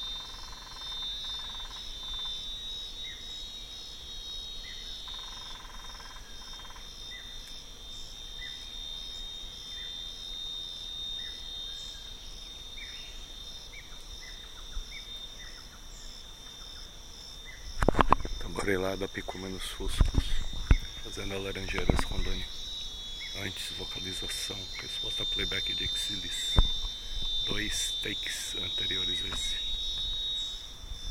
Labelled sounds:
Rusty-necked Piculet (Picumnus fuscus)
- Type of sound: drumming